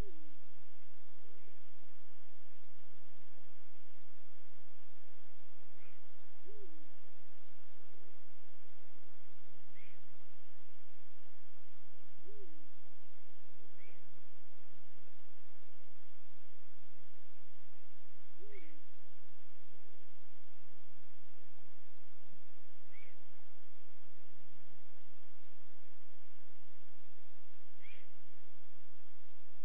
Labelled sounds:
Eurasian Eagle-Owl (Bubo bubo)